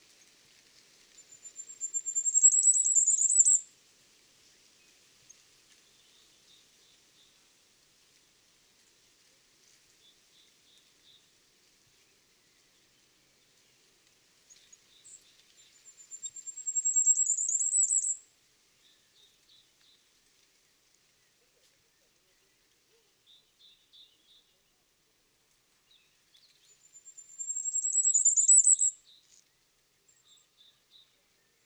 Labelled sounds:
Common Firecrest (Regulus ignicapilla)
- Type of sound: song
- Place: Arrondissement de Prades (near Arboussols), Pyrénées-Orientales, Occitanie, France
- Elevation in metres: 650
- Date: 2021-03-28 14:25